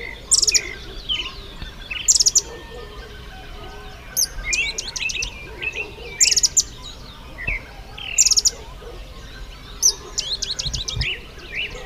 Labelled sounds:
White-bellied Tyrannulet (Serpophaga munda)
- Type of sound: dawn song